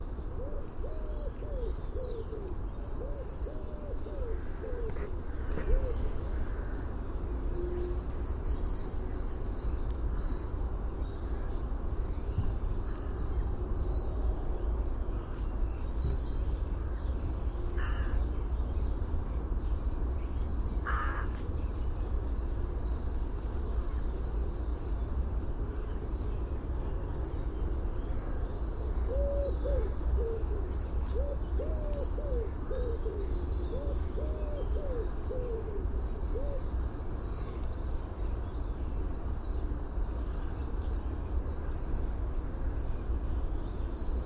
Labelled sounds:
Common Wood Pigeon (Columba palumbus)
- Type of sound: song
- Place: F44 - LA-CHAPELLE-SUR-ERDRE, La Grimaudiere, France
- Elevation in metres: 10
- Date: 2016-01-04 09:30